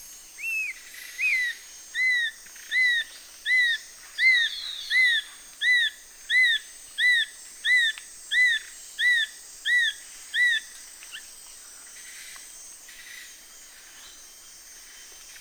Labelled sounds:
Brown Nunlet (Nonnula brunnea)
- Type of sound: song